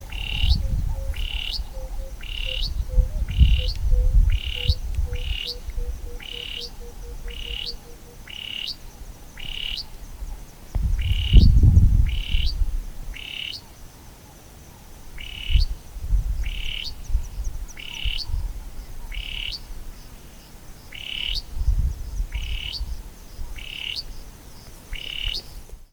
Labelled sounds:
Croaking Cisticola (Cisticola natalensis)
- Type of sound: call
- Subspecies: katanga
- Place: Pioneer Lodge, Lusaka, Zambia
- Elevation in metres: 1200
- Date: 2013-03-03 09:45